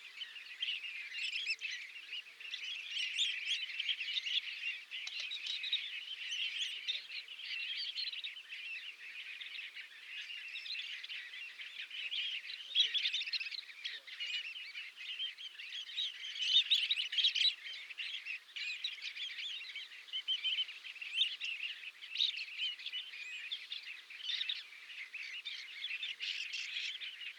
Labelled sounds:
Dunlin (Calidris alpina)
- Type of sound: call